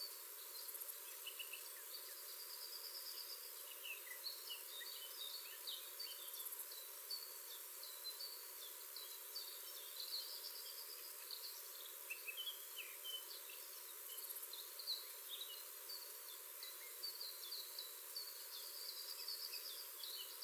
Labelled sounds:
Eurasian Blackcap (Sylvia atricapilla)
- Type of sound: song